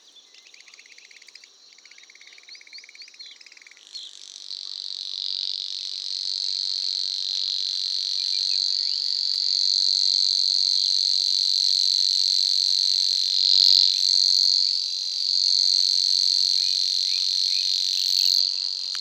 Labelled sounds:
Savi's Warbler (Locustella luscinioides)
- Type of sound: call, song
- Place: Gif-sur-Yvette, Essonne, Île-de-France, France
- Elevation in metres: 70
- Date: 2020-05-30 05:00